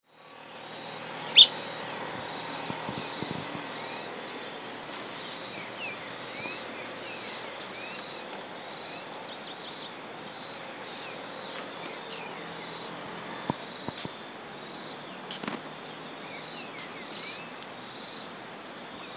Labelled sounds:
Olive-chested Flycatcher (Myiophobus cryptoxanthus)
- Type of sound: call, song
- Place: Palanda, Zamora Chinchipe, Ecuador
- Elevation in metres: 1400
- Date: 2016-02-22 10:00